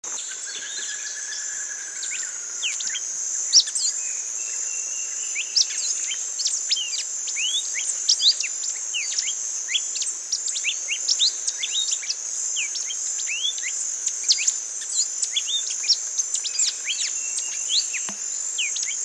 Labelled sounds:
White-lored Euphonia (Euphonia chrysopasta)
- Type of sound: song
- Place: Guajará-Mirim, RO. c.20 km SE of Pakaas Palafitas Lodge, Brazil
- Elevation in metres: 130
- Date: 2003-03-30 08:56
- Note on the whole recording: Terra firme forest - natural song of bird high in bare emergent, some distance away